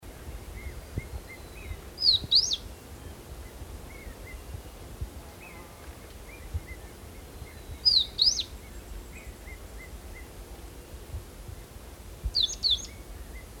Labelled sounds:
Yellow-breasted Brushfinch (Atlapetes latinuchus)
- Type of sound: song
- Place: Zamora-Chinchipe: Reserva Tapichalaca, Ecuador
- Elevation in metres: 2580
- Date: 2006-09-22 07:10